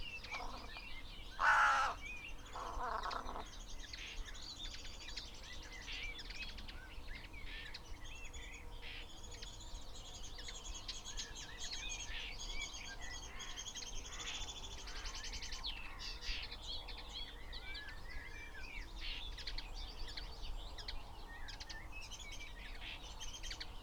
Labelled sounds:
Carrion Crow (Corvus corone)
- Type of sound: call